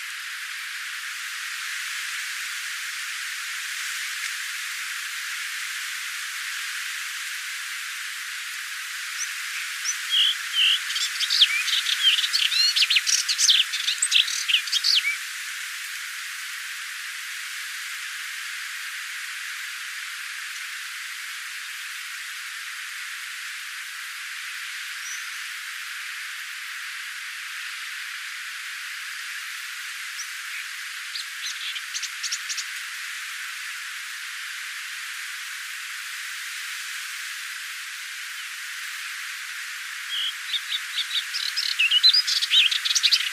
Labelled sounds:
Melodious Warbler (Hippolais polyglotta)
- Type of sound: song